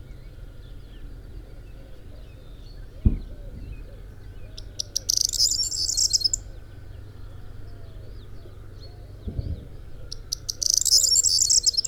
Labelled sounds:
Corn Bunting (Emberiza calandra)
- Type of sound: song